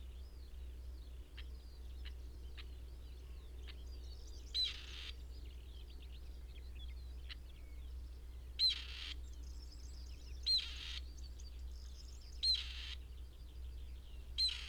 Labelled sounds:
Grey Partridge (Perdix perdix)